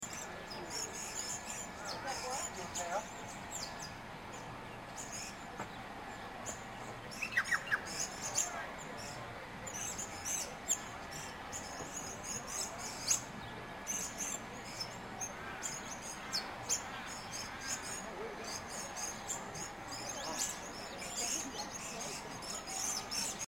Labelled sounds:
Purple-crowned Lorikeet (Parvipsitta porphyrocephala)
- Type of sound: call
- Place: Port Fairy, Victoria, Australia
- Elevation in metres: 10
- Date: 2016-04-03 16:00
- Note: A small flock of birds calling from a flowering gum tree